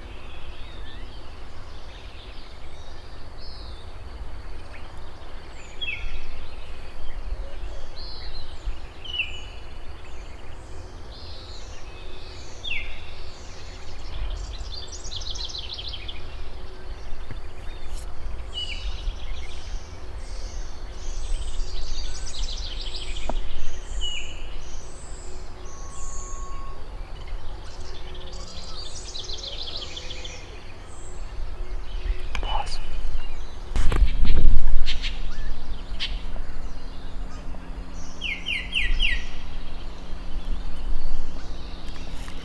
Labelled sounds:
Baltimore Oriole (Icterus galbula)
- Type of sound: call